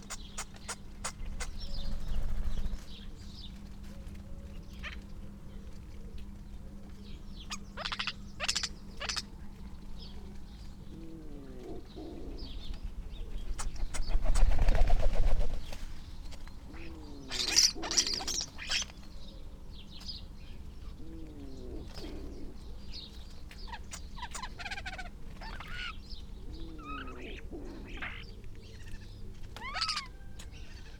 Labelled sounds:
Common Starling (Sturnus vulgaris)